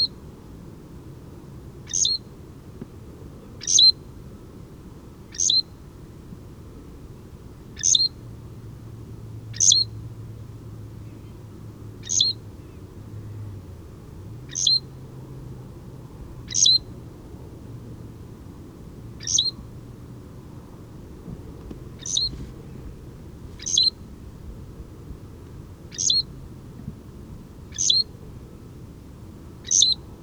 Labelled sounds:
Great Grey Shrike (Lanius excubitor)
- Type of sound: song